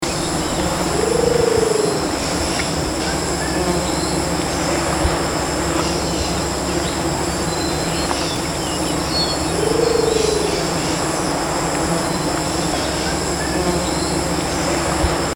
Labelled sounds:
Pink-headed Imperial Pigeon (Ducula rosacea)
- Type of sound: call
- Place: Wetar, east of Naumatong Village, Lesser Sundas, Indonesia
- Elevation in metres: 2
- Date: 2013-10-22 18:48
- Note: Although not seen, this species was common in this area. Colin Trainor has listened to this track and also believes it is a call of Pink-headed Imperial Pigeon